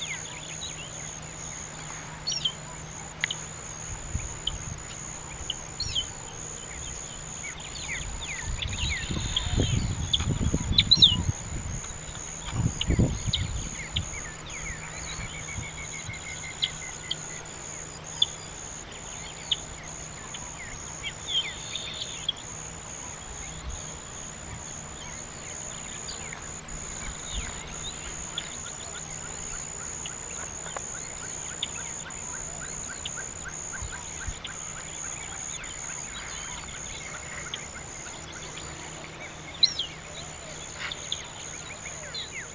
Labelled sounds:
Rusty-flanked Crake (Laterallus levraudi)